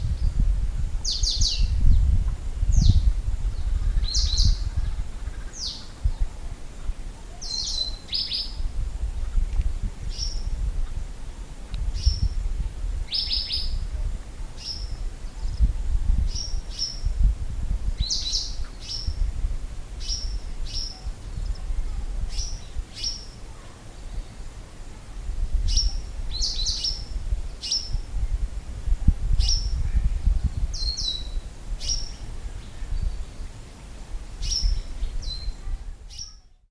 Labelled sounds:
African Pied Wagtail (Motacilla aguimp)
- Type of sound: call